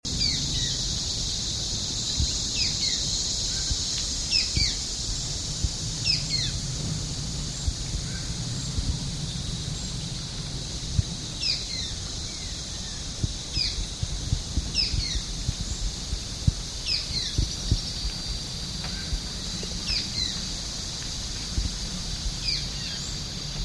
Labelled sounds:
White-flanked Antwren (Myrmotherula axillaris)
- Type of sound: call
- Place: Pipeline Road, Colon, Panama
- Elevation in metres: 100
- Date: 2007-07-25 12:00
- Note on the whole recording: A pair of communicating birds